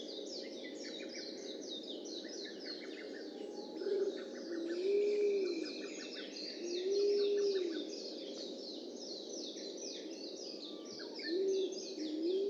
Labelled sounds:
Japanese Wood Pigeon (Columba janthina)
- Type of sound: song